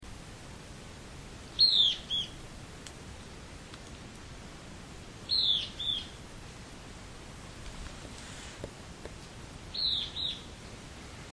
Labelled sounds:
Euler's Flycatcher (Lathrotriccus euleri)
- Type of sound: call
- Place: PARNA da Lagoa do Peixe, Tavares, Rio Grande do Sul, Brazil
- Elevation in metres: 0
- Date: 2011-09-20 11:00